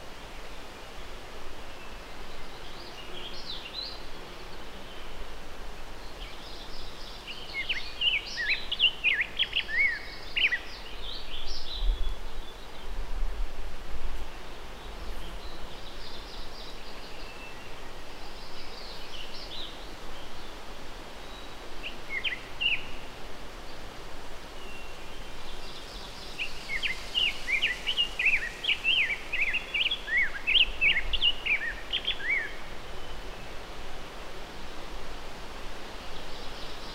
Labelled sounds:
Black-headed Grosbeak (Pheucticus melanocephalus)
- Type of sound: song